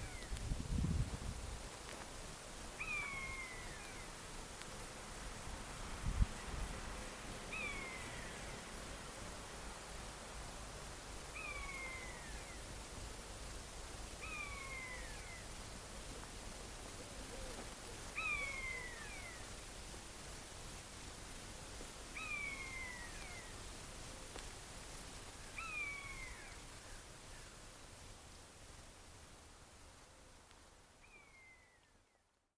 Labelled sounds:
Common Buzzard (Buteo buteo)